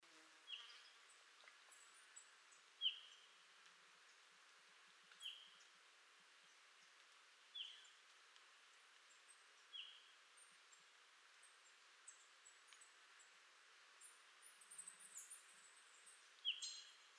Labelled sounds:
Guatemalan Tyrannulet (Zimmerius vilissimus)
- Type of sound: call
- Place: Campamento El Triunfo, Chiapas, Mexico
- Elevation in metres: 1900
- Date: 2015-03-24 11:54
- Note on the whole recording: not seen; from the canopy; not sure what does the trill and then call after 0:26